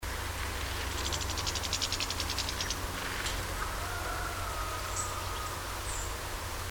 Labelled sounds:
Hawfinch (Coccothraustes coccothraustes)
- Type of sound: call
- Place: Warszawa (near Warsaw), Warszawa, Mazowieckie, Poland
- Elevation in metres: 80
- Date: 2012-11-27 13:00
- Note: threaten with bick on the ground